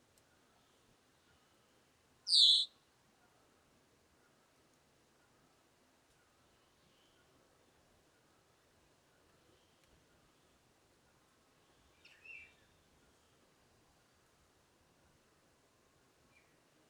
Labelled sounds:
Spotted Forktail (Enicurus maculatus)
- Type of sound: call